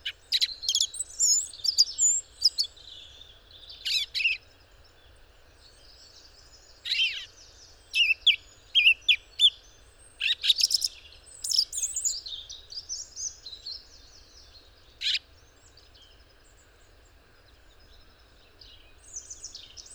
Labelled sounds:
Song Thrush (Turdus philomelos)